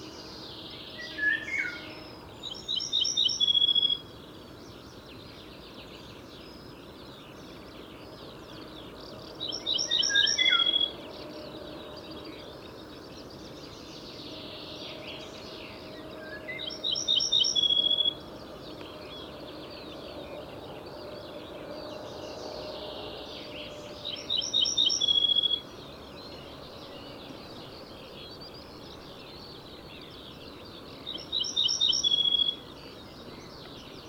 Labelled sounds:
Ortolan Bunting (Emberiza hortulana)
- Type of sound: song